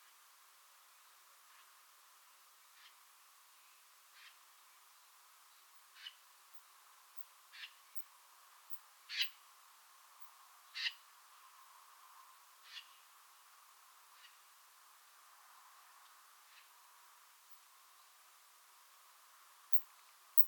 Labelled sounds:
Common Snipe (Gallinago gallinago)
- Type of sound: nocturnal flight call
- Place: Ireland, Cork, County Cork
- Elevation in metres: 160
- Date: 2020-10-08 22:30